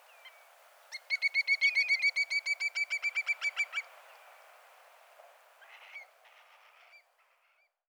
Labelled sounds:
Eurasian Whimbrel (Numenius phaeopus)
- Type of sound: flight call
- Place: São Sebastião (near Lagos), Lagos, Faro, Portugal
- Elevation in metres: 10
- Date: 2022-12-21 11:00